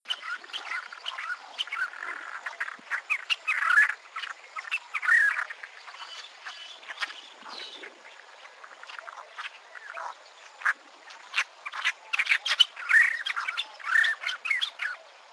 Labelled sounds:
Groove-billed Ani (Crotophaga sulcirostris)
- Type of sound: call
- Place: Chacalilla (pueblo), Nayarit, MX, Mexico
- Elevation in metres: 30
- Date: 2014-06-17 08:00